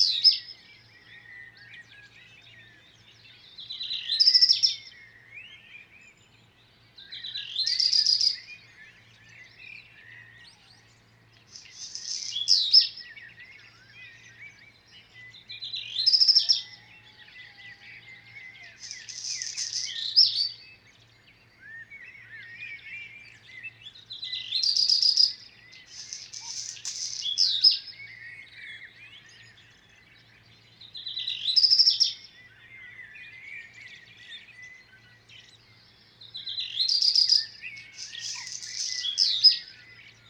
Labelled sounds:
Black Redstart (Phoenicurus ochruros)
- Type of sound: song